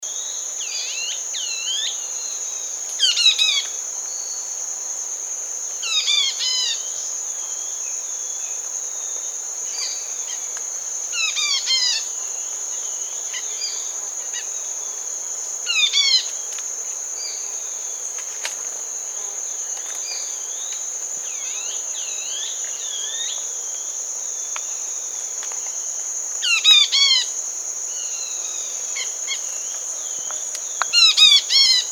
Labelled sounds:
Band-tailed Antwren (Myrmotherula urosticta)
- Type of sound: call, song
- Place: Estação Veracruz, Porto Seguro, BA, Brazil
- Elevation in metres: 80
- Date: 2007-09-25 07:23